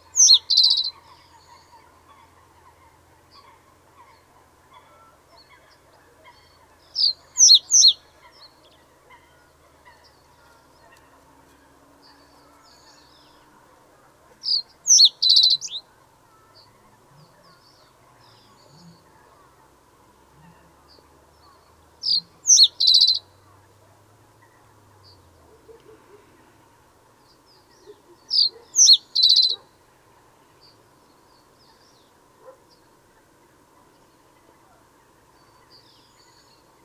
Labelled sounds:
Common Reed Bunting (Emberiza schoeniclus)
- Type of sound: song